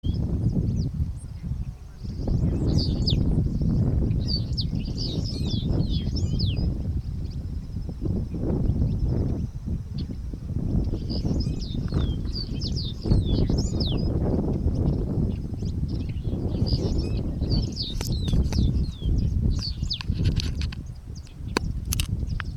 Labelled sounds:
Saffron-cowled Blackbird (Xanthopsar flavus)
- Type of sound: song
- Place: Arroio dos Ratos, Arroio dos Ratos, Rio Grande do Sul, Brazil
- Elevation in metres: 50
- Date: 2014-07-20 16:00